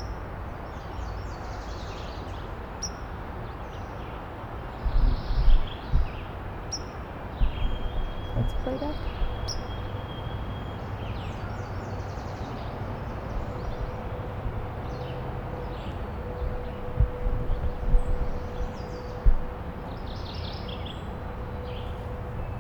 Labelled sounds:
White-throated Sparrow (Zonotrichia albicollis)
- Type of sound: song